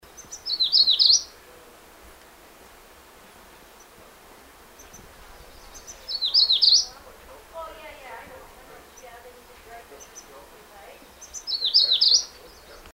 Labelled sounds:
Magnolia Warbler (Setophaga magnolia)
- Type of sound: song
- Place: Roan Mountain State Park, Pisgah National Forest, North Carolina, United States
- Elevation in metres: 1900
- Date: 2013-05-27 12:00
- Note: Singing from stand of Fraser Fir. After playback of XC135637